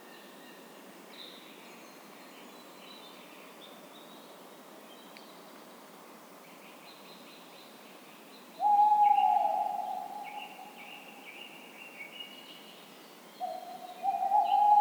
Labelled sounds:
Tawny Owl (Strix aluco)
- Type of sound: song